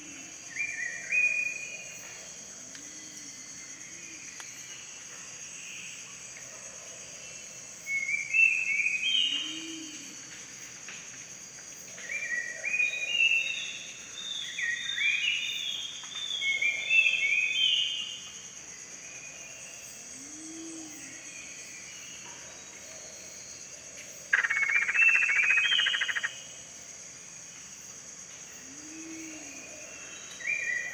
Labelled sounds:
Sulawesi Babbler (Pellorneum celebense)
- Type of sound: song